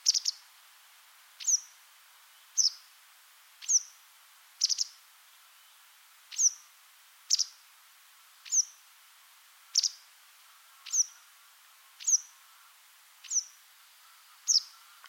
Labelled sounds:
White Wagtail (Motacilla alba)
- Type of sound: call